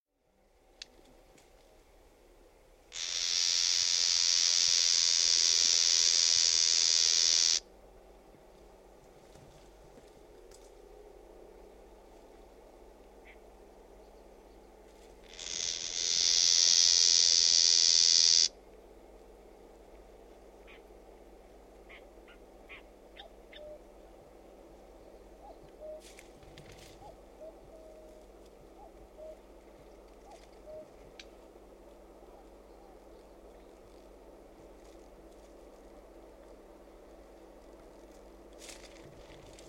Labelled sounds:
Chinese Bush Warbler (Locustella tacsanowskia)
- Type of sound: song
- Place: Muraviovka Park, Russian Federation
- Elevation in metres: 120
- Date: 2016-06-06 20:38